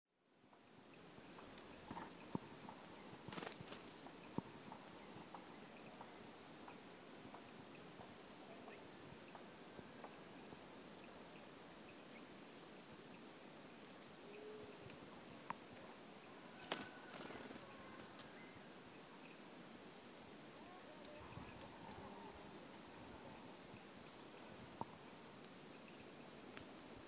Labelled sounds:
Lacrimose Mountain Tanager (Anisognathus lacrymosus)
- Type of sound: call
- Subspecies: caerulescens
- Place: Lagunas de Manú, Saraguro, Loja, Ecuador
- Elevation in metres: 3400
- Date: 2013-11-04 17:30